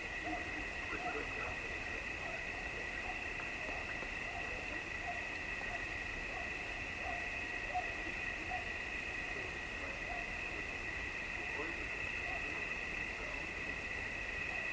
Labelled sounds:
Fea's Petrel (Pterodroma feae)